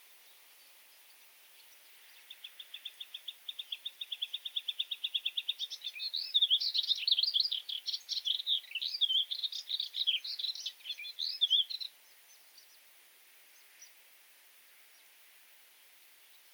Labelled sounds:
Melodious Warbler (Hippolais polyglotta)
- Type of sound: song